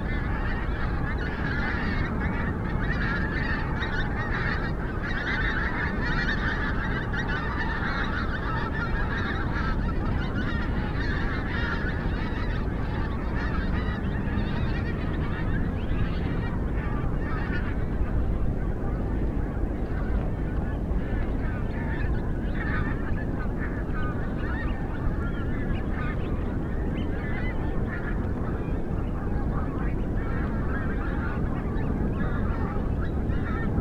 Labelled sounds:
Pink-footed Goose (Anser brachyrhynchus)